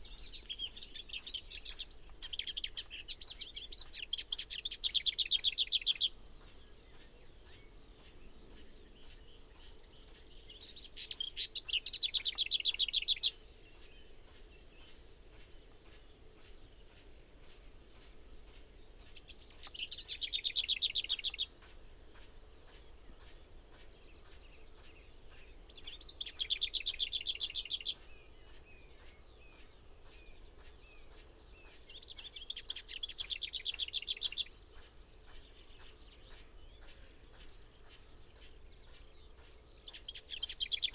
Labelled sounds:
Lesser Whitethroat (Curruca curruca)
- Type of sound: song
- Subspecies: curruca
- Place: Ryedale District (near West Lutton), North Yorkshire, England, United Kingdom
- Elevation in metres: 100
- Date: 2020-05-25 07:27